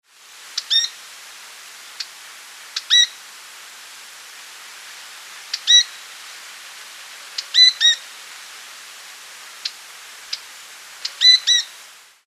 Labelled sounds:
Azara's Spinetail (Synallaxis azarae)
- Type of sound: song
- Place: Acambuco, Tartagal, Salta, Argentina
- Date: 2005-03-26